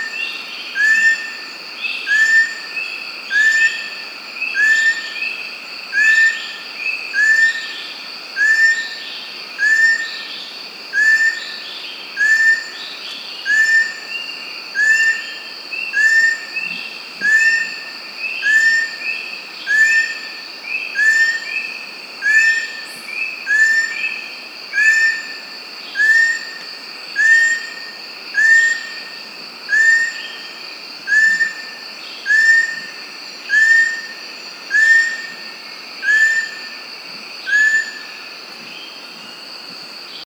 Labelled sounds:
Rufous-collared Kingfisher (Actenoides concretus)
- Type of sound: song